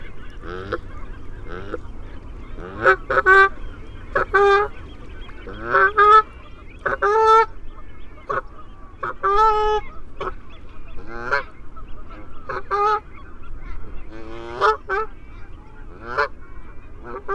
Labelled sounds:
Canada Goose (Branta canadensis)
- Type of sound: call
- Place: Suffolk Coastal District, Suffolk, England, United Kingdom
- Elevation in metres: 0
- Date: 2010-05-03 05:39
- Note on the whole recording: Canada goose calls ... not filtered ... parabolic